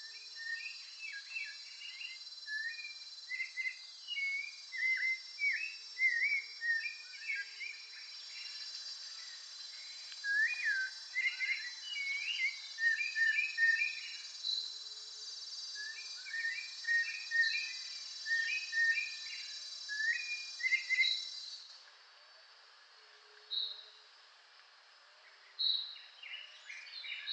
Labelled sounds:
White-throated Thrush (Turdus assimilis)
- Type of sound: song